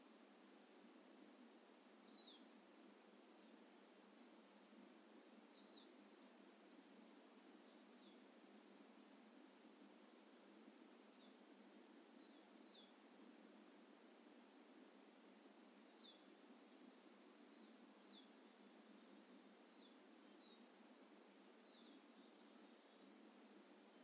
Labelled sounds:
Eurasian Siskin (Spinus spinus)
- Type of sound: call
- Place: Bobingen / Schwettinger -in Bayern, Germany
- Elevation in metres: 516
- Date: 2020-11-22